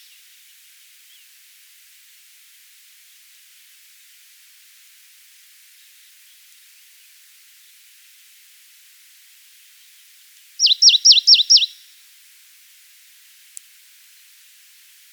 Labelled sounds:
Dusky Warbler (Phylloscopus fuscatus)
- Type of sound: song